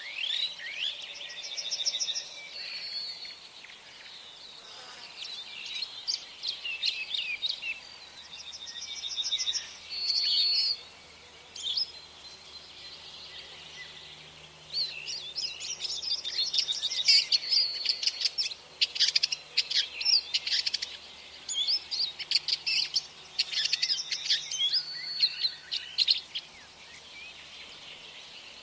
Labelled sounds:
Red-backed Shrike (Lanius collurio)